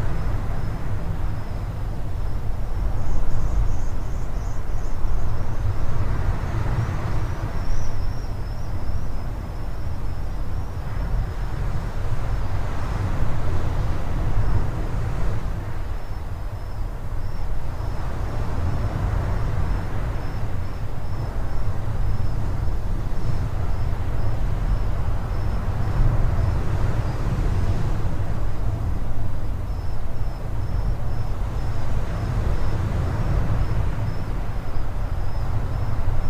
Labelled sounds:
White-rumped Swift (Apus caffer)